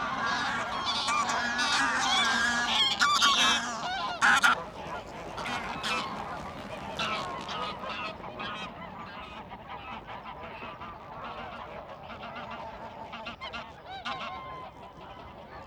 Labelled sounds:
Greylag Goose (Anser anser)